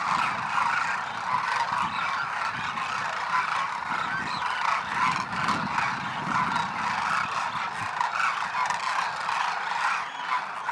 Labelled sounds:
Demoiselle Crane (Grus virgo)
- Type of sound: call